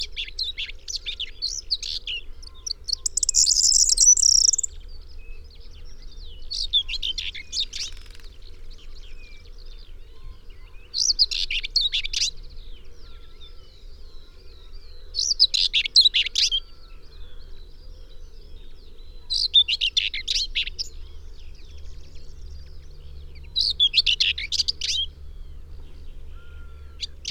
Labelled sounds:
Common Whitethroat (Curruca communis)
- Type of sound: song
- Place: Ryedale District (near Helperthorpe), North Yorkshire, England, United Kingdom
- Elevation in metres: 80
- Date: 2009-05-17 05:50